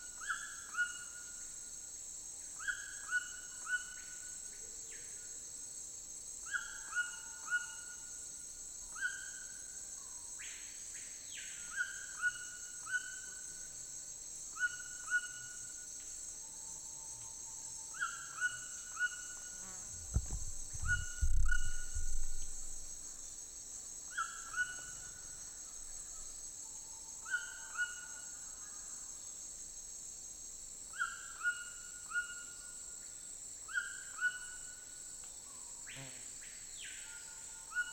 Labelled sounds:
White-throated Toucan (Ramphastos tucanus)
- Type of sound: song